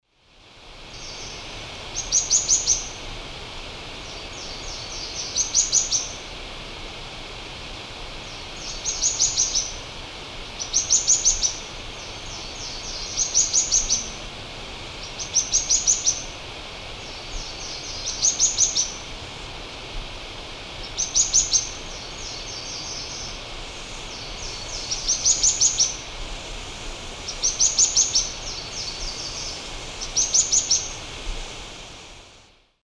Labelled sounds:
Streaked Xenops (Xenops rutilans)
- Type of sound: song
- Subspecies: peruvianus
- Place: Zamora-Chinchipe: Río Bombuscaro, Ecuador
- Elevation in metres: 1000